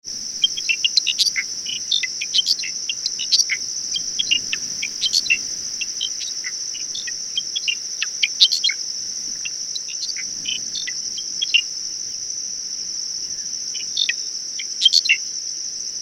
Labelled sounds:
Brown Songlark (Cincloramphus cruralis)
- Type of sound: song
- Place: near Deniliquin, Australia
- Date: 2011-12-19 18:05